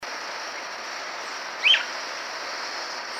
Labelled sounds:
Small-headed Elaenia (Elaenia sordida)
- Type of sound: call
- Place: Casca d'Anta, Parque Nacional da Serra da Canastra, Minas Gerais, Brazil
- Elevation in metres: 850
- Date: 1998-10-21 08:00
- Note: open scrub